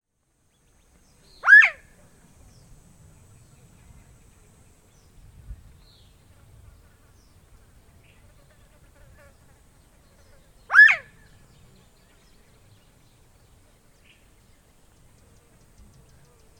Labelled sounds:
Elegant Quail (Callipepla douglasii)
- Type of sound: call
- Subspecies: bensoni
- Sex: male
- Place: Upper Cajón del Carrizo, San Pedro de la Cueva, Sonora, Mexico
- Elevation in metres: 600
- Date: 2022-07-25 11:56
- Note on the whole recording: Calling from the ground